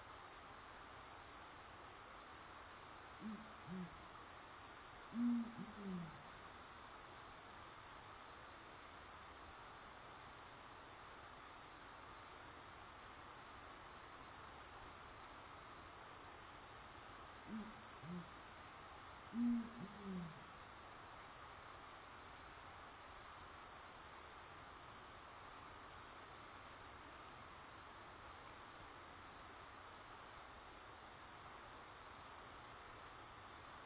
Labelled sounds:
Blakiston's Fish Owl (Bubo blakistoni)
- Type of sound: duet